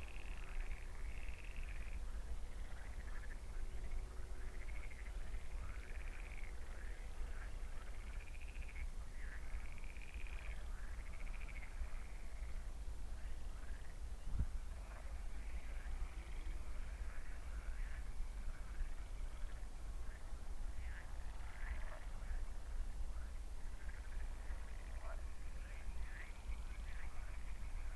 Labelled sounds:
Baillon's Crake (Zapornia pusilla)